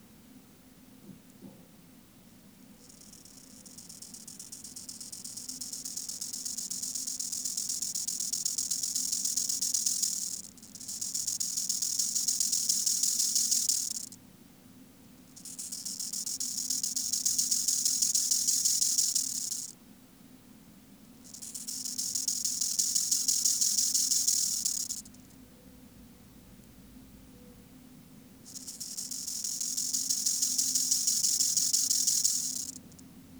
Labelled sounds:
Chorthippus biguttulus
- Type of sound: calling song
- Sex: male
- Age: adult
- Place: St. Philipsland, Netherlands
- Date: 1992-09-09
- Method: studio recording
- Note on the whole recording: op 0.29(4x), traag,avond